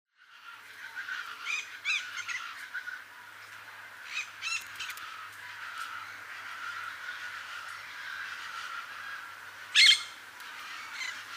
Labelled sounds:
Green Parakeet (Psittacara holochlorus)
- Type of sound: call, flight call
- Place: Frontera Audubon, Weslaco, Hidalgo County, Texas, United States
- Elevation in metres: 30
- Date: 2015-05-14 08:56